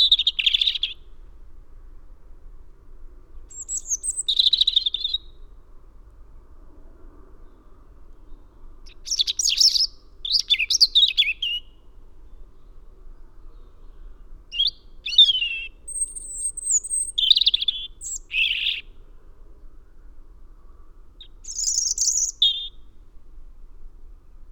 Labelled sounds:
European Robin (Erithacus rubecula)
- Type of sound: song